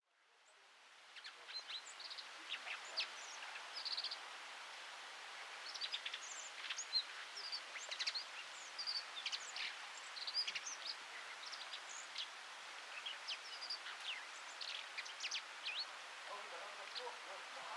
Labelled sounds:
Radde's Accentor (Prunella ocularis)
- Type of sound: song
- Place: Wadi Shees Park, United Arab Emirates
- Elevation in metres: 480
- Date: 2022-01-16 07:30
- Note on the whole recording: Song from bird in low tree; overwintering vagrant in small mountain park. Had been feeding on ground, then flew up into low tree in lawn to sing, despite rather grey, overcast morning. Was singing rather quietly but close. High pass filter at 12 Hz / 1000 db applied